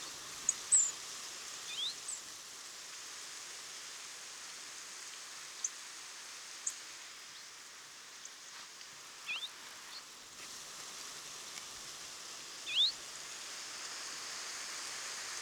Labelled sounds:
Common Rosefinch (Carpodacus erythrinus)
- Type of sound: call
- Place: Argalant, Töv, Mongolia
- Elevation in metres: 1200
- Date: 2022-09-10 08:00